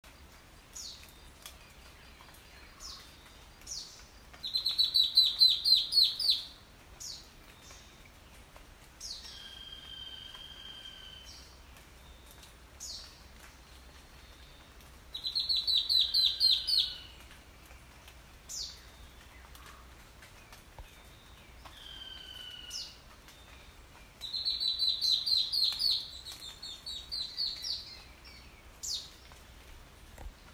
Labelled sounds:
Black-throated Antbird (Myrmophylax atrothorax)
- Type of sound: song
- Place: Centro de Investigación y Conservación de Río Los Amigos (CICRA), Peru
- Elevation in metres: 260
- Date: 2018-06-18 07:30